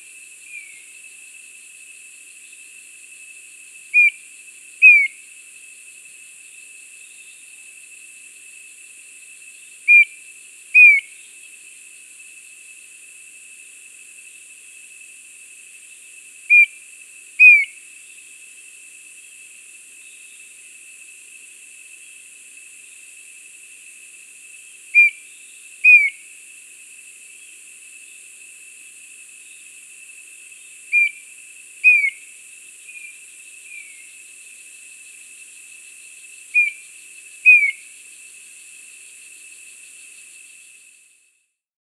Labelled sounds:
Chestnut-backed Antbird (Poliocrania exsul)